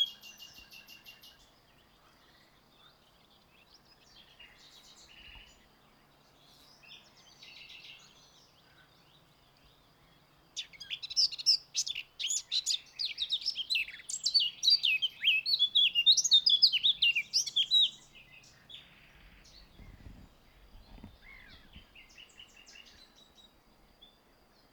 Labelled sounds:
Eurasian Blackcap (Sylvia atricapilla)
- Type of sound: song